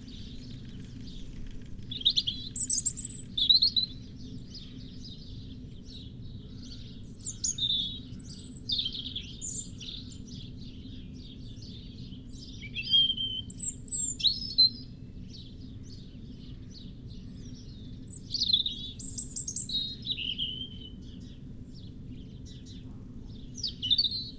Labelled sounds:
European Robin (Erithacus rubecula)
- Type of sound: song